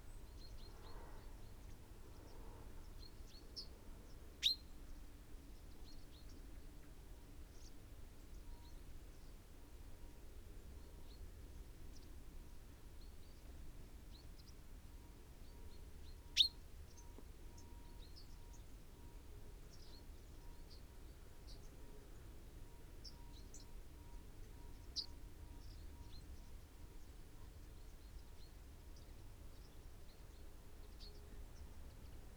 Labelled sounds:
Common Chaffinch (Fringilla coelebs)
- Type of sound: call